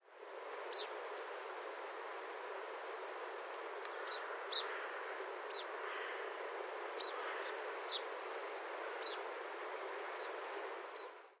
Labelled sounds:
Richard's Pipit (Anthus richardi)
- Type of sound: call
- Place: Rechka Mishiha village at Baikal Ringing Station, Tankhoy, Irkutsk, Russian Federation
- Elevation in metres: 460
- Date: 2019-06-01 05:30